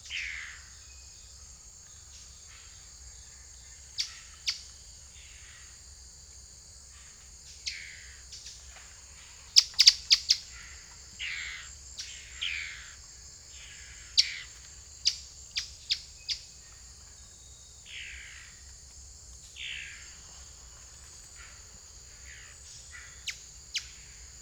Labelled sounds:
Hairy-crested Antbird (Rhegmatorhina melanosticta)
- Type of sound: call